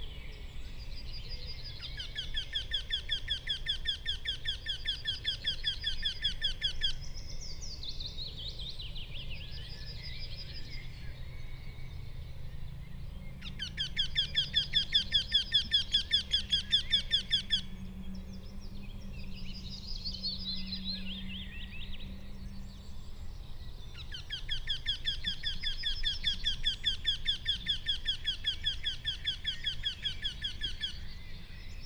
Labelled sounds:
Eurasian Wryneck (Jynx torquilla)
- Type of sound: song